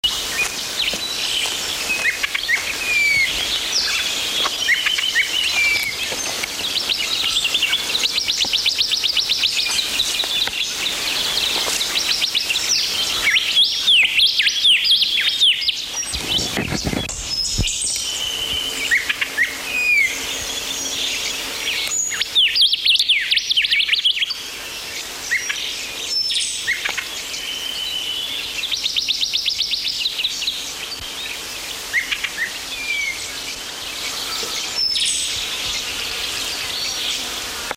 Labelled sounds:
Crested Shriketit (Falcunculus frontatus)
- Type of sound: song
- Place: Wollemi National Park (near Nullo Mountain), New South Wales, Australia
- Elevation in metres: 650
- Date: 1988-10-22 08:30